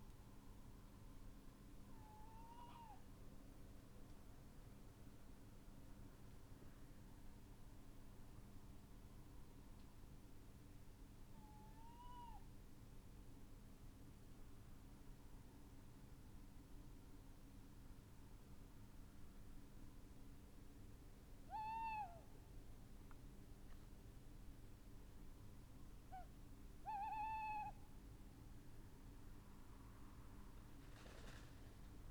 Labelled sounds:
Tawny Owl (Strix aluco)
- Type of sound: call